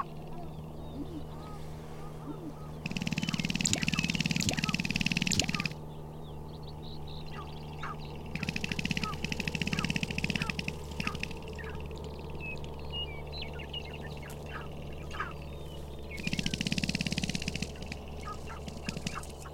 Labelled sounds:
Sharp-tailed Grouse (Tympanuchus phasianellus)